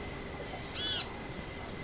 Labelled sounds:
Tropical Gnatcatcher (Polioptila plumbea)
- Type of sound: song
- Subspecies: anteocularis
- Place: Anapoima, Cundinamarca, Colombia
- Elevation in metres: 700
- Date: 2010-09-10 07:52